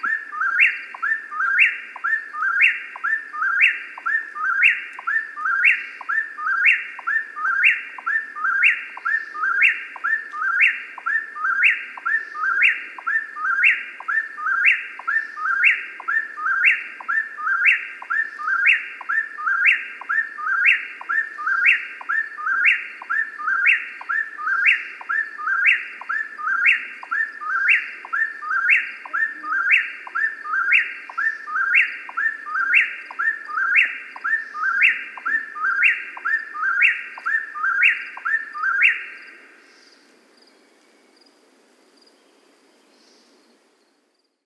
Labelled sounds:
Eastern Whip-poor-will (Antrostomus vociferus)
- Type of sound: song